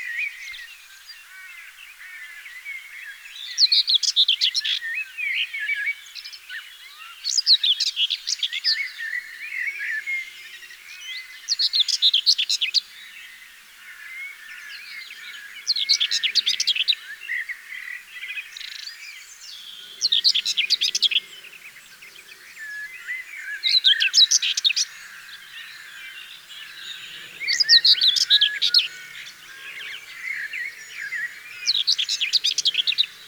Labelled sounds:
Common Whitethroat (Curruca communis)
- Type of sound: song